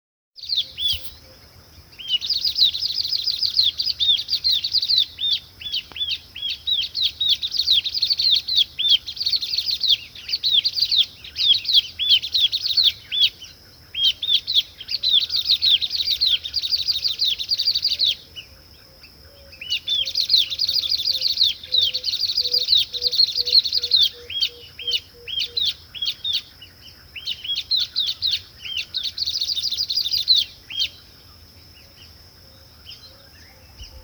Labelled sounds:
White-chinned Prinia (Schistolais leucopogon)
- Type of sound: duet
- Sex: female, male
- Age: adult
- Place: Minziro, Missenyi, Kagera Region, Tanzania
- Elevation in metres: 1200
- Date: 2021-07-29 09:30
- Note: Bird was sing at the edge of the forest near by Bushes